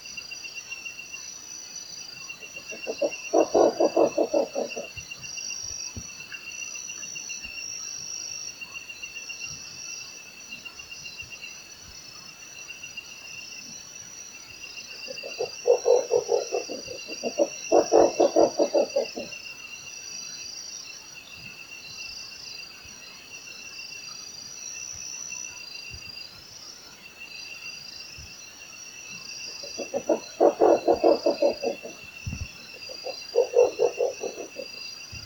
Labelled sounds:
Rusty-barred Owl (Strix hylophila)
- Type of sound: song
- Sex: female, male
- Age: adult
- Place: Reserva de Usos Múltiples Guaraní (RUMG), departamento Guaraní, Misiones, Argentina
- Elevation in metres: 460
- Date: 2019-04-01 23:20